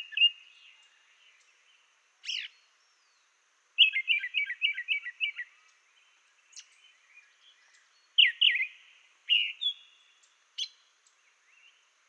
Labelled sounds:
Black Thrush (Turdus infuscatus)
- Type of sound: song